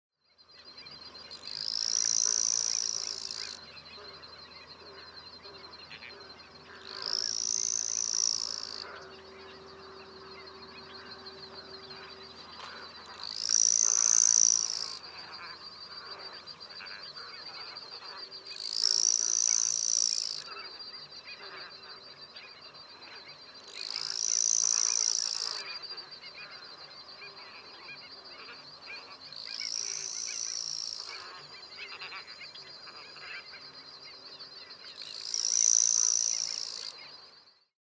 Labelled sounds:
Bay-capped Wren-Spinetail (Spartonoica maluroides)
- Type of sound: song
- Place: Plata Lagoon east of La Para, Mar Chiquita, Córdoba, Argentina
- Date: 2013-10-29 09:00
- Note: Also: Southern Lapwing, Chilean Flamingo